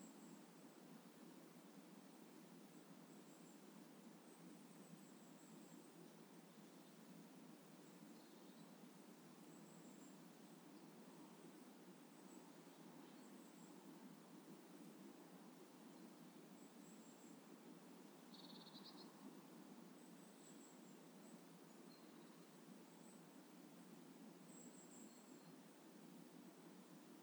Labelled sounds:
Goldcrest (Regulus regulus)
- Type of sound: call